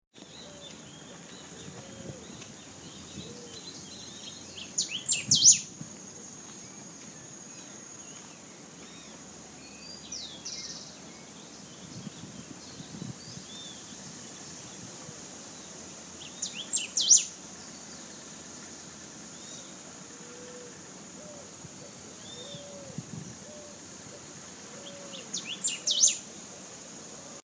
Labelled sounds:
Golden-billed Saltator (Saltator aurantiirostris)
- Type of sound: song
- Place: Reserva Ecológica Costanera Sur, Buenos Aires, Argentina
- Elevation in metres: 0
- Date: 2015-01-15 13:00